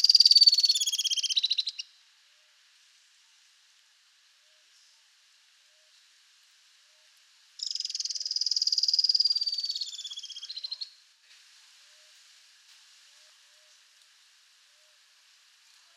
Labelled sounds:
White-striped Woodcreeper (Lepidocolaptes leucogaster)
- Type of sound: song